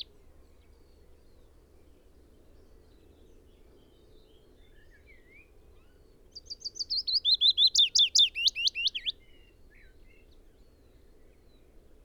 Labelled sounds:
Willow Warbler (Phylloscopus trochilus)
- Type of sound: song